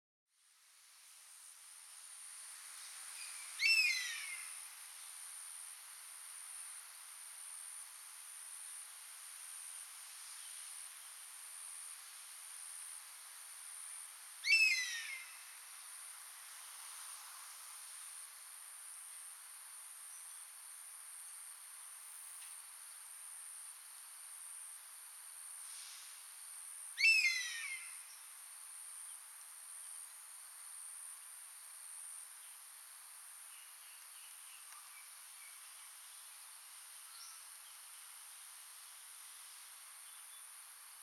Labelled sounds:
Crested Honey Buzzard (Pernis ptilorhynchus)
- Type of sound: call
- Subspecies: torquatus
- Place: Singapore
- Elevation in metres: 10
- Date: 2022-11-23 10:30